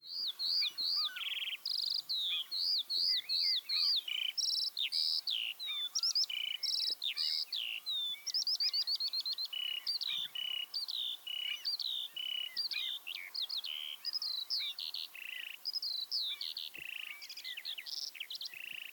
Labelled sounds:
Eurasian Skylark (Alauda arvensis)
- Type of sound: song
- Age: adult
- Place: Herdla, Askøy, Vestland, Norway
- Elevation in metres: 0
- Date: 2021-05-10 06:00